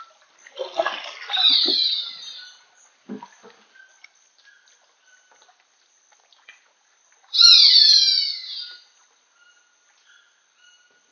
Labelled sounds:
Slender-billed Kite (Helicolestes hamatus)
- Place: Localidad Sacha Lodge--Kapok Tower, Shushufindi, Sucumbíos, Ecuador
- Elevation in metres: 240
- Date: 2021-09-24 06:00